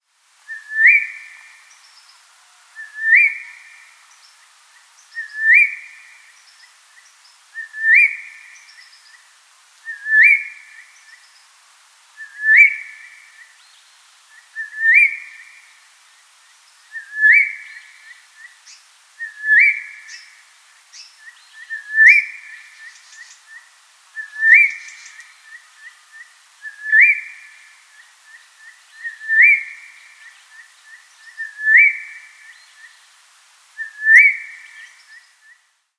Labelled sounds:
Southern Boubou (Laniarius ferrugineus)
- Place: Near Martindale, Eastern Cape, South Africa
- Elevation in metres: 240
- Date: 2020-08-01 09:58
- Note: Calls (song?) from a single bird that often forms part of a duet